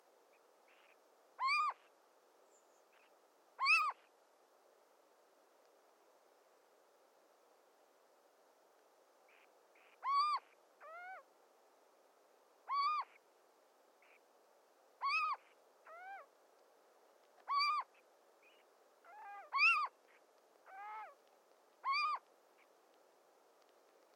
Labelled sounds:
Little Owl (Athene noctua)
- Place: Albussac, Corrèze, Nouvelle-Aquitaine, France
- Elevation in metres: 500
- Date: 2021-03-02 03:46